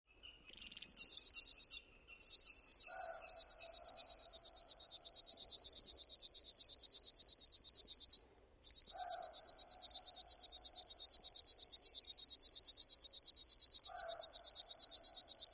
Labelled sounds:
River Warbler (Locustella fluviatilis)
- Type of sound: song
- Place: Leoncin, Poland
- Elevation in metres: 70
- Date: 2015-05-15 22:00